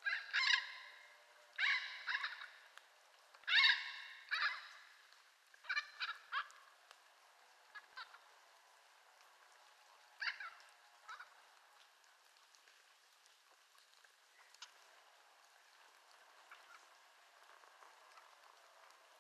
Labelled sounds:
Eared Quetzal (Euptilotis neoxenus)
- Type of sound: song